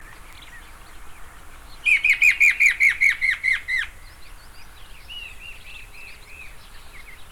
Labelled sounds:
Straight-billed Woodcreeper (Dendroplex picus)
- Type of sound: song
- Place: Quibor - Sanare road, Lara, Venezuela
- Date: 2000-07-22 09:00
- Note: ID certainty 100%. (Archiv. tape 111 side A track 24 seq. A)